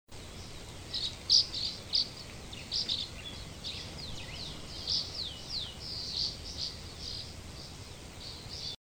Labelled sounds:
Chilean Swallow (Tachycineta leucopyga)
- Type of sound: call
- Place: Mahuida, La Reina, Santiago, Chile
- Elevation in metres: 850
- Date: 2012-11-13 18:30